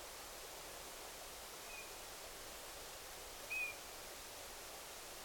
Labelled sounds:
European Golden Plover (Pluvialis apricaria)
- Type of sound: nocturnal flight call
- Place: Hov, Uppsala, Uppsala län, Sweden
- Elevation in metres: 30
- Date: 2023-05-09 01:52